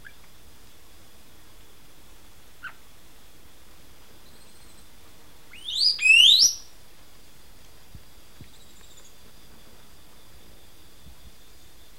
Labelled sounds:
Chestnut-capped Piha (Lipaugus weberi)
- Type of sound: call, song
- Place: Reserva La Serrana (Vereda La Serrana), Anori, Antioquia, Colombia
- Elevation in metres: 1800
- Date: 2000-06-05 16:00
- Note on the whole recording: Originals cuts